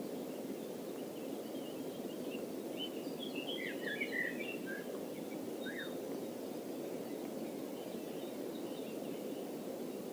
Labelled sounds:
Common Blackbird (Turdus merula)
- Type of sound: song